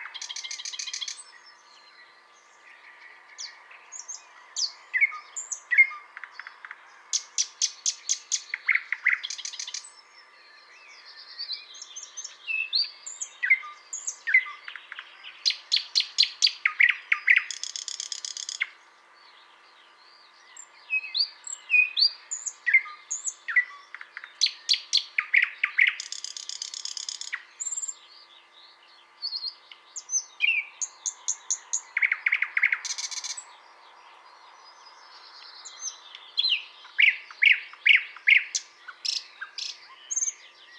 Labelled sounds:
Thrush Nightingale (Luscinia luscinia)